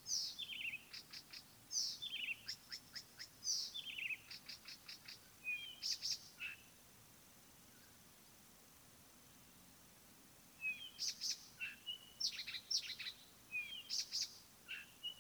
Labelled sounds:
Blyth's Reed Warbler (Acrocephalus dumetorum)
- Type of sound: song